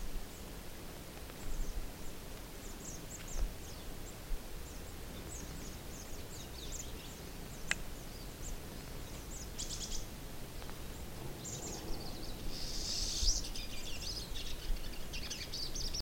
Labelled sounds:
Pine Siskin (Spinus pinus)
- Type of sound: call